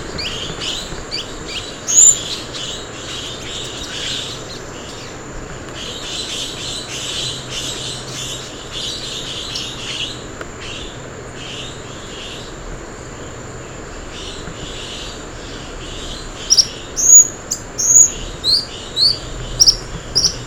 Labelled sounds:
Scaly-breasted Hummingbird (Phaeochroa cuvierii)
- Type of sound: song